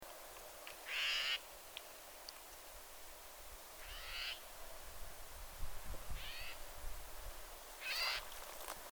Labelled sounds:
Great Grey Shrike (Lanius excubitor)
- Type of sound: call
- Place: Nigula National Park, Estonia
- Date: 2010-04-27 14:00
- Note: call alarm after leaving the nest